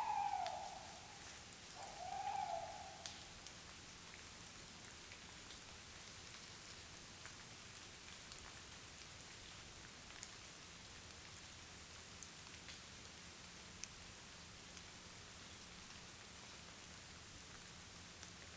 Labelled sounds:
Tawny Owl (Strix aluco)